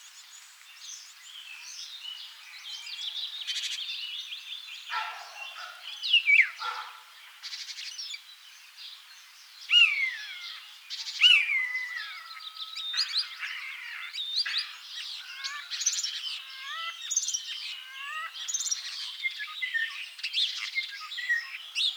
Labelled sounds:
Common Starling (Sturnus vulgaris)
- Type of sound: song